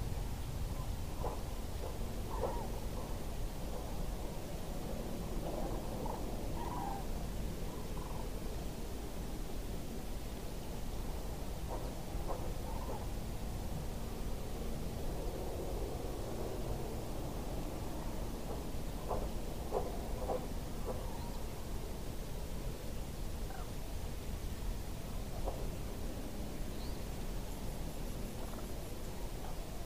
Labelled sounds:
Common Crane (Grus grus)
- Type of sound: flight call